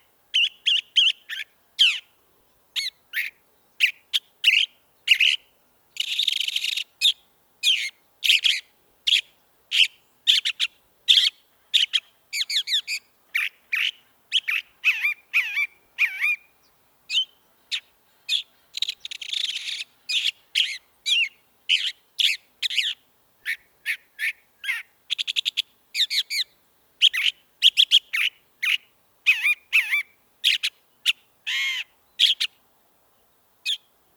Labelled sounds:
California Thrasher (Toxostoma redivivum)
- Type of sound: song